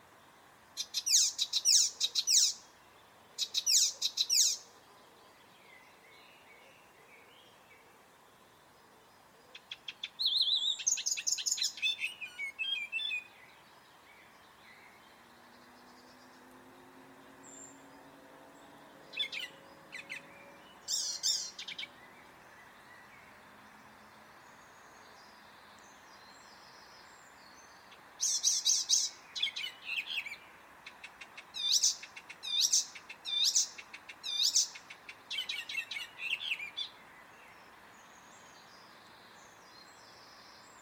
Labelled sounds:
Icterine Warbler (Hippolais icterina)
- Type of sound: song